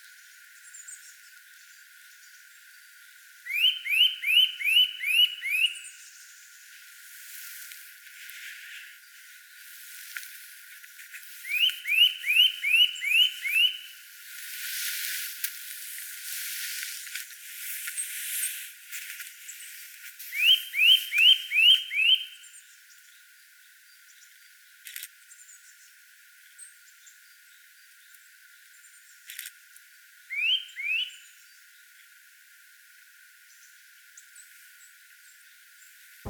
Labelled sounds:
Eurasian Nuthatch (Sitta europaea)
- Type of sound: song